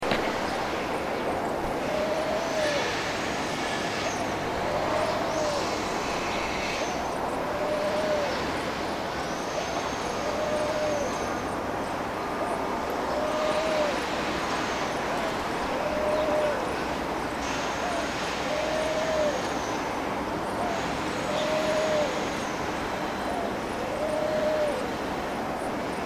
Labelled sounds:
African Collared Dove (Streptopelia roseogrisea)
- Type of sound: song
- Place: Montpellier, Hérault, Languedoc-Roussillon, France
- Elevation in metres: 60
- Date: 2015-08-03 09:11
- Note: The song of an African Collared-Dove. This is a "noisy" recording, with a construction project going on nearby. I have uploaded this recording not for its aural excellence, but rather for documentation purposes, as this taxon appears not to be well documented in the region